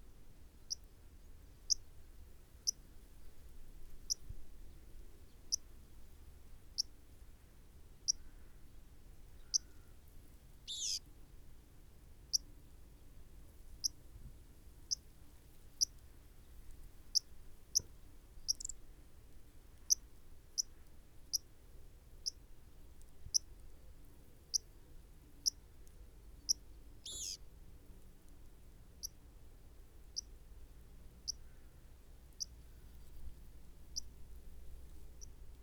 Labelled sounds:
Corn Bunting (Emberiza calandra)
- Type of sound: call